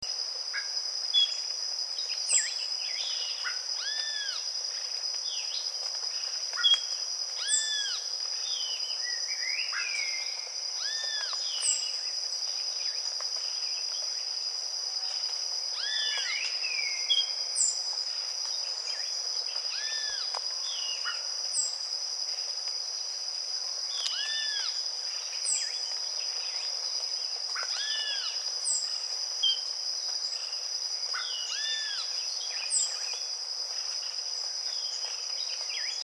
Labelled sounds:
Fiery-capped Manakin (Machaeropterus pyrocephalus)
- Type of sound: song
- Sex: male
- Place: Parauapebas, Para, Brazil
- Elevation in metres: 240
- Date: 2012-04-05 11:00